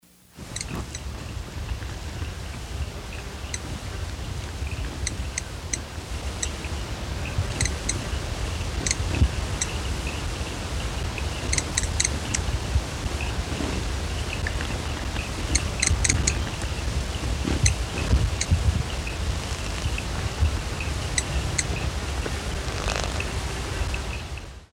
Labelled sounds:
Purple-throated Sunangel (Heliangelus viola)
- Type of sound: call
- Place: Azuay: Cañayacu 7 km NNE Chaucha, Ecuador
- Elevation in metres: 3100
- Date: 1995-02-09 7:30